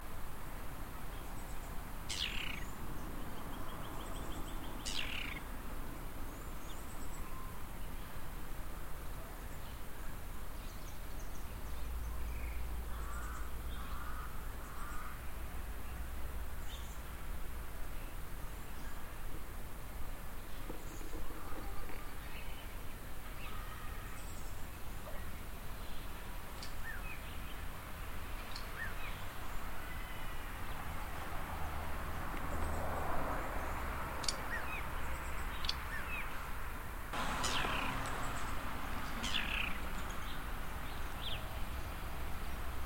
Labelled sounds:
Black-backed Puffback (Dryoscopus cubla)
- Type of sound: call, song
- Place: Kitwe, Copperbelt, Zambia
- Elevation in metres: 1200
- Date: 2013-10-28 16:00